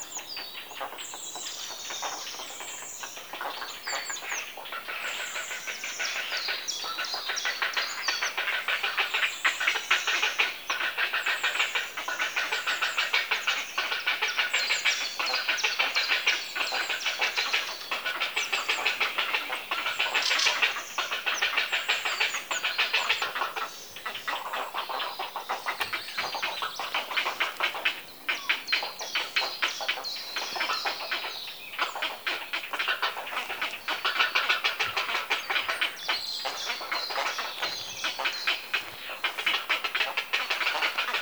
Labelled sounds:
Grey Heron (Ardea cinerea)